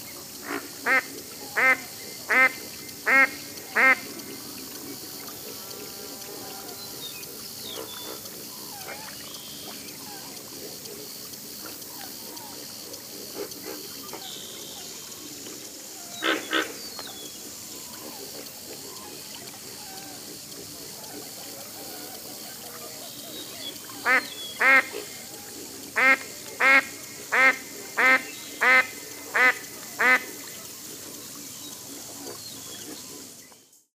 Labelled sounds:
Mottled Duck (Anas fulvigula)
- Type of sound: call